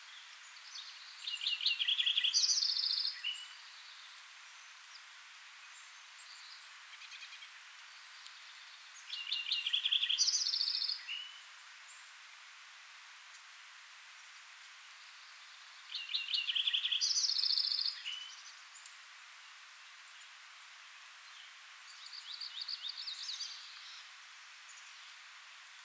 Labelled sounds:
Lincoln's Sparrow (Melospiza lincolnii)
- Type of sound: song
- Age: adult
- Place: Silverthorne, Summit County, Colorado, United States
- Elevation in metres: 2900
- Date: 2023-07-21 08:00